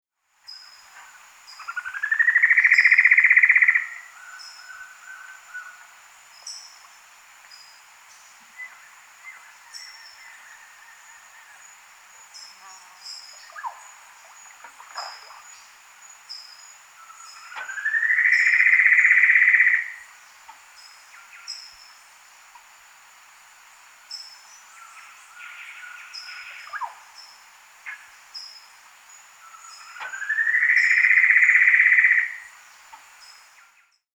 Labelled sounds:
Plumbeous Antbird (Myrmelastes hyperythrus)
- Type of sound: song
- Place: Explornapo, Loreto, Peru
- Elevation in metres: 120
- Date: 2010-07-27 10:30